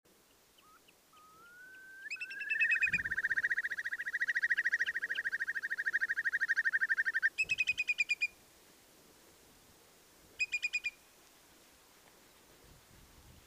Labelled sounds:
Eurasian Whimbrel (Numenius phaeopus)
- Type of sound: call, song
- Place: Hafnir, Iceland
- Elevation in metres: 30
- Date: 2010-05-30 10:00
- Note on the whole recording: Fligth calls and song at breeding site